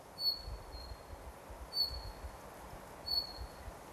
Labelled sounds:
Common Chaffinch (Fringilla coelebs)
- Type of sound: call
- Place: Mylikouri, Nicosia, Cyprus
- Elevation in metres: 1100
- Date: 2023-04-20 15:30